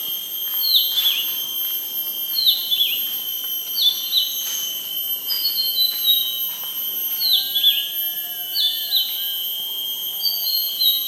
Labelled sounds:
Streaked Bulbul (Ixos malaccensis)